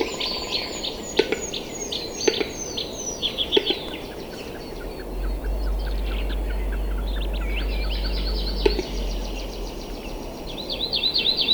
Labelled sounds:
Western Capercaillie (Tetrao urogallus)